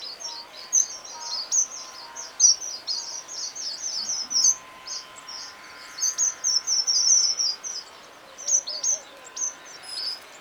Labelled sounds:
Red Avadavat (Amandava amandava)
- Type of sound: call, contact calls
- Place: Egypt Sandafa Al Far, Egypt
- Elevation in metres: 40
- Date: 2012-05-19 05:21